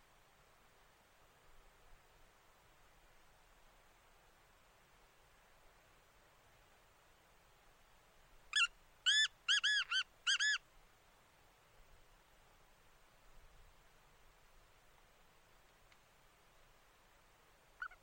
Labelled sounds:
Black Francolin (Francolinus francolinus)